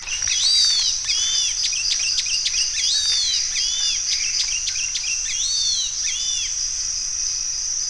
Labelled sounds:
Magpie Tanager (Cissopis leverianus)